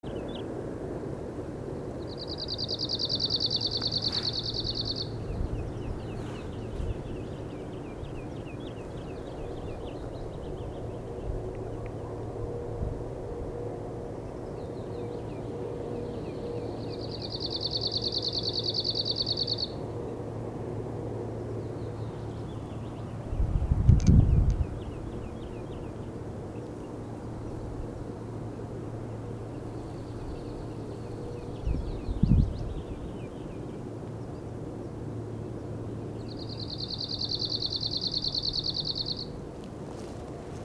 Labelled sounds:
Arctic Warbler (Phylloscopus borealis)
- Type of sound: song
- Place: Noyabrsk, Gorod Noyabr'sk, Yamalo-Nenetskiy, Russian Federation
- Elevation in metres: 90
- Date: 2018-06-08 08:00